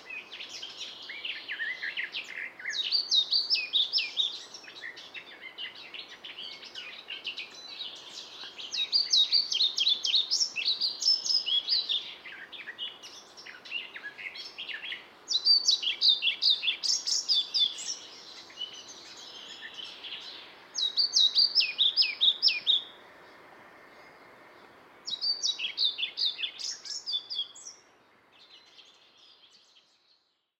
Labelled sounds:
European Pied Flycatcher (Ficedula hypoleuca)
- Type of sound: song